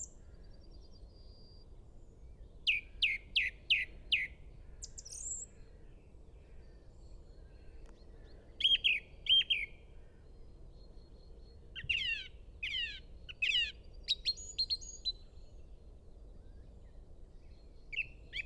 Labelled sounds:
Song Thrush (Turdus philomelos)
- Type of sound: song